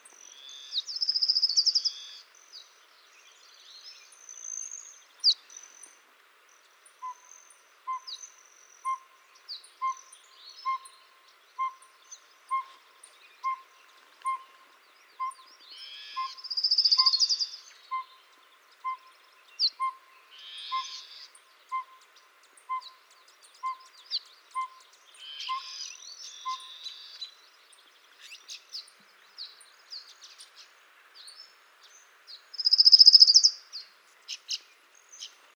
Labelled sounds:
Orange-crowned Warbler (Leiothlypis celata)
- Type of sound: song